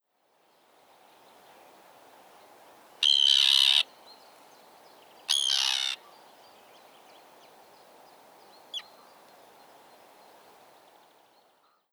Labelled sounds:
Arctic Tern (Sterna paradisaea)
- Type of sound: alarm call, call
- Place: Esiküla, Hiiu County, Estonia
- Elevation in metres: 0
- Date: 2022-05-15 05:30
- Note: Kjeerrh and kit calls. HPF